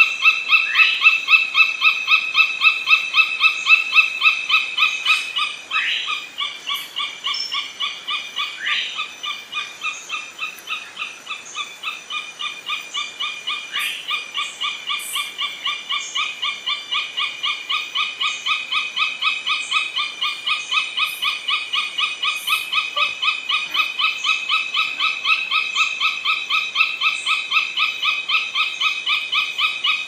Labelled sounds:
Plain-winged Woodcreeper (Dendrocincla turdina)
- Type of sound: song